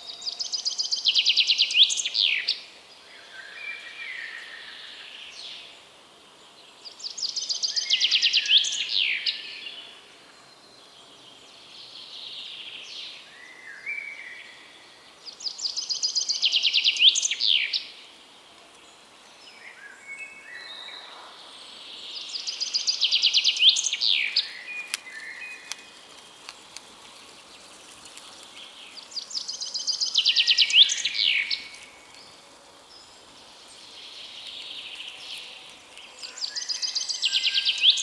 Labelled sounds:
Common Chaffinch (Fringilla coelebs)
- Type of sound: song